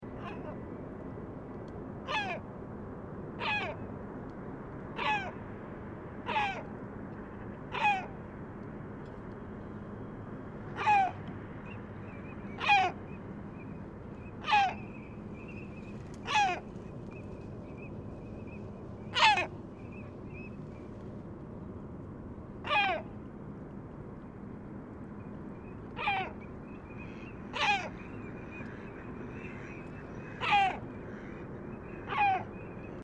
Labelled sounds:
Great Black-backed Gull (Larus marinus)
- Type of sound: call, flight call
- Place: Thurrock (near Greenhithe), Kent, England, United Kingdom
- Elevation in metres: 0
- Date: 2019-12-31 10:00